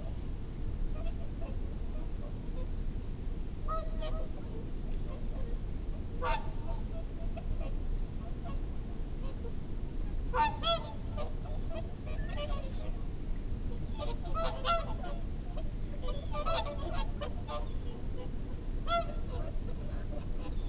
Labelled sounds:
Whooper Swan (Cygnus cygnus)